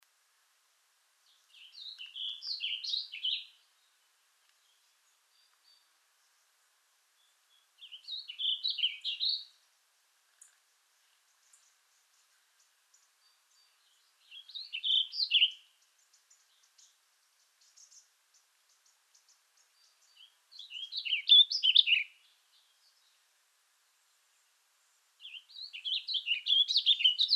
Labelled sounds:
Warbling Vireo (Vireo gilvus)
- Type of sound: song
- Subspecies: brewsteri
- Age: adult
- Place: Snake Creek, Great Basin N.P., Nevada, United States
- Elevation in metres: 2000
- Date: 2018-06-08 17:51
- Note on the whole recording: singing from a fairly tall cottonwood tree; individual no 1 recorded on this date